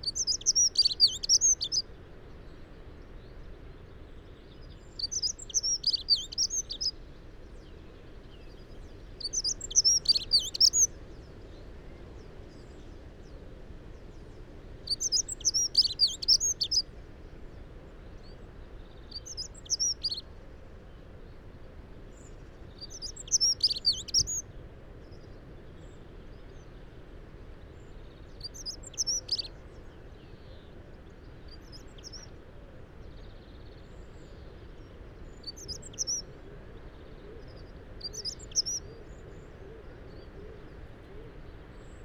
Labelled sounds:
Dunnock (Prunella modularis)
- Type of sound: song